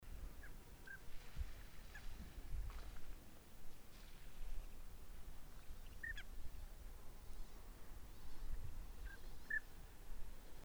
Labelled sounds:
Yellow-billed Pintail (Anas georgica)
- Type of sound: call
- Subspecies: spinicauda
- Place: A 4 km al SW de Abra Pampa, Jujuy, Argentina
- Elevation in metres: 3500
- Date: 2012-02-13 09:00